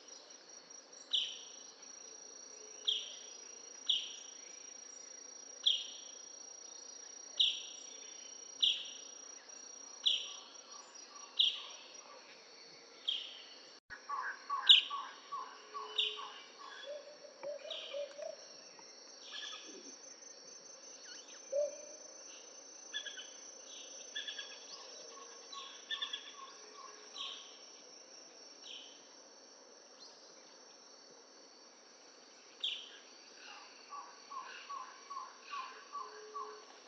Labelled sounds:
Boat-billed Flycatcher (Megarynchus pitangua)
- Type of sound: dawn song